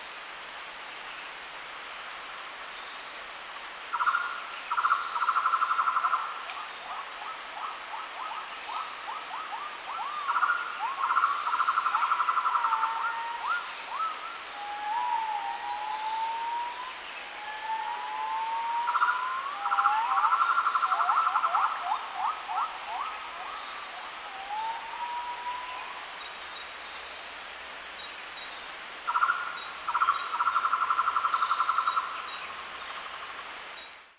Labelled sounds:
Flame-fronted Barbet (Psilopogon armillaris)
- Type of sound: song